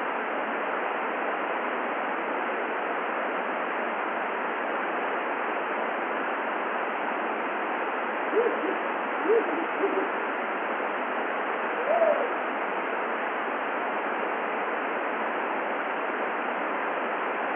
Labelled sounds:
African Wood Owl (Strix woodfordii)
- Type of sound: call